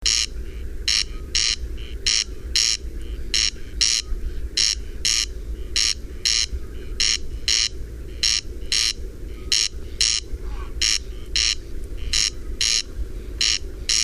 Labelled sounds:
Corn Crake (Crex crex)
- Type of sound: song
- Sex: male
- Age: adult
- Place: Varennes-le-Grand, Saône-et-Loire, Bourgogne-Franche-Comté, France
- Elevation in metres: 170
- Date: 2021-06-01 23:30